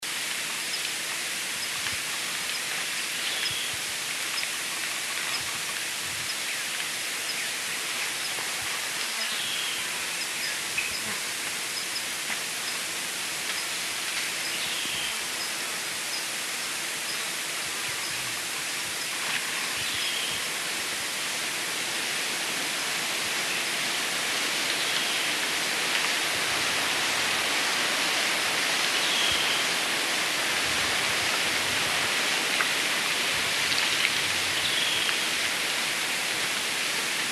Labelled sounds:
Outcrop Sabrewing (Campylopterus calcirupicola)
- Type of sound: song
- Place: Parque Nacional Cavernas do Peruaçu, Januária, Minas Gerais, Brazil
- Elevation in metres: 750
- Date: 2003-08-06 8:27